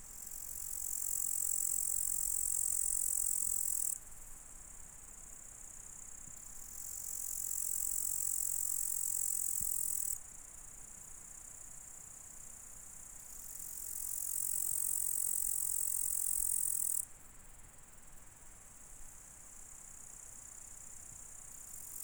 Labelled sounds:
Omocestus haemorrhoidalis
- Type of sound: calling song